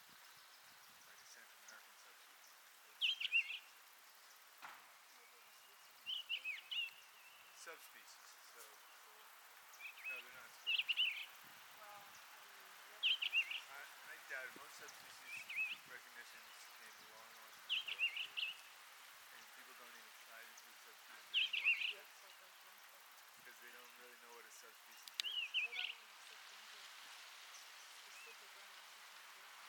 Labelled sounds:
Eastern Bluebird (Sialia sialis)
- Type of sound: song